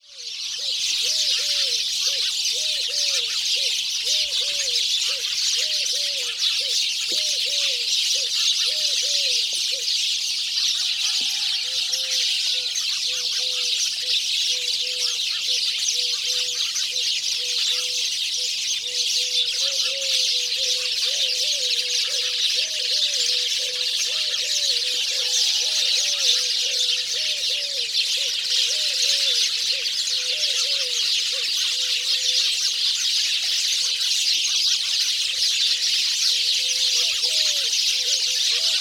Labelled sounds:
Spanish Sparrow (Passer hispaniolensis)
- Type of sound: call
- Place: Ksar Ghilane Oasis, Douz, Kébili, Tunisia
- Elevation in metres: 220
- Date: 2016-02-16 06:45
- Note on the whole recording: Night roost awaking